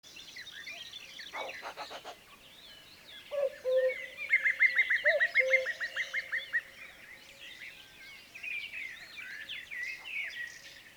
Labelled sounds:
Common Cuckoo (Cuculus canorus)
- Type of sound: call, laughter-call
- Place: Embulatovo, Buinsky District, Republic of Tatarstan, Russian Federation
- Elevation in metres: 90
- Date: 2023-06-17 05:30